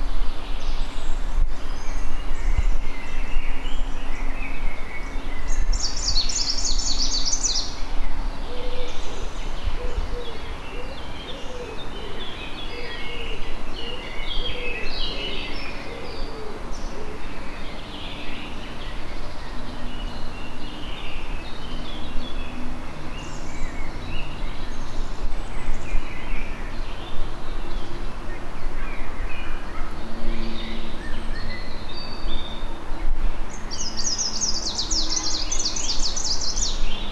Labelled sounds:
Greenish Warbler (Phylloscopus trochiloides)